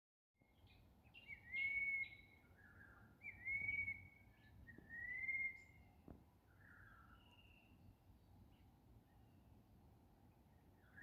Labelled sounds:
Fan-tailed Cuckoo (Cacomantis flabelliformis)
- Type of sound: call, song
- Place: Nerang, City of Gold Coast, Queensland, Australia
- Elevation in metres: 110
- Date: 2021-07-25 08:07
- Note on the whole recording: The bird was high up on the top of a tree. I cannot see it clearly because it was so high up. Probably it has brown colour. Medium size, not too small. It was calling to another bird which responded with similar call. The location is in Nerang National Park, Queensland, Australia. Most of the trees are eucalyptus trees